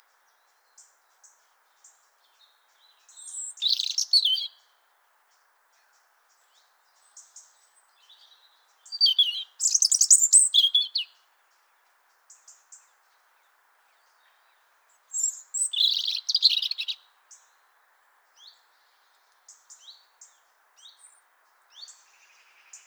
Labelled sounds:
European Robin (Erithacus rubecula)
- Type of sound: song
- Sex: male
- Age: adult
- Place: Papercourt Water Meadows, Surrey, England, United Kingdom
- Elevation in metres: 20
- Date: 2022-09-17 08:30
- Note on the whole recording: Edited in Audacity. Trimmed/high-pass-filter/normalised -3 decibels 2nd Robin can also be heard singing. subject singing next to river about 9ft up in bushes that back onto woodland of mix oak and conifer